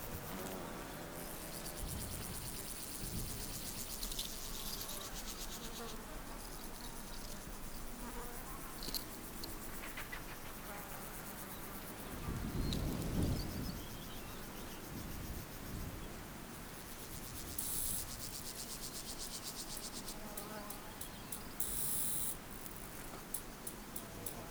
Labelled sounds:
Festive Toothed Grasshopper (Stenobothrus festivus)
- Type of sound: calling song